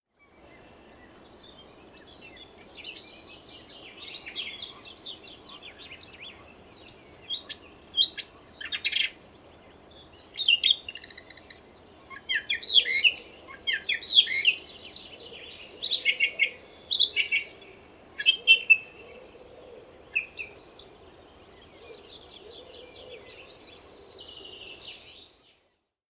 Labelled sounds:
Song Thrush (Turdus philomelos)
- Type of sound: song
- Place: Fårskäret, Nordmaling Municipality, Västerbottens län, Sweden
- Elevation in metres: 0
- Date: 2021-05-13 06:00